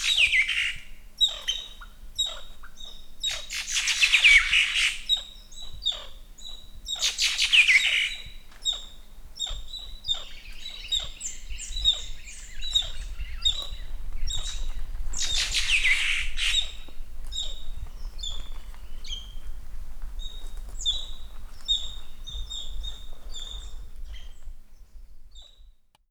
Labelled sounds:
Malia (Malia grata)
- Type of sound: call